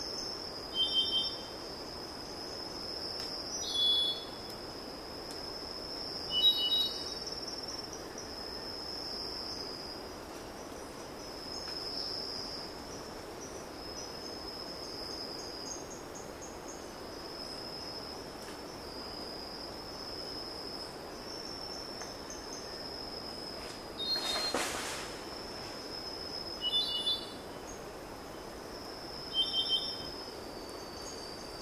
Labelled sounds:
Andean Solitaire (Myadestes ralloides)
- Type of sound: song